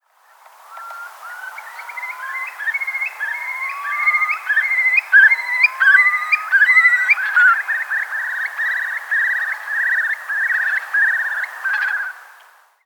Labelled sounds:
Eurasian Curlew (Numenius arquata)
- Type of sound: song
- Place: Levanger, Levanger, Nord-Trøndelag, Norway
- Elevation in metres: 20
- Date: 2015-04-20 18:30